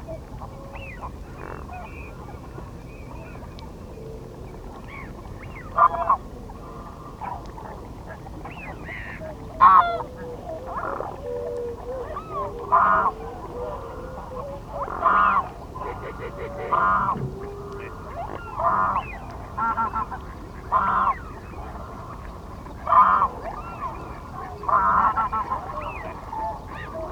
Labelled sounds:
Tundra Swan (Cygnus columbianus)